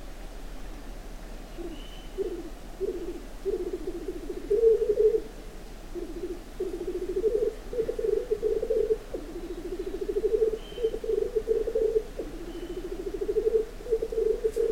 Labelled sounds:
Black Grouse (Lyrurus tetrix)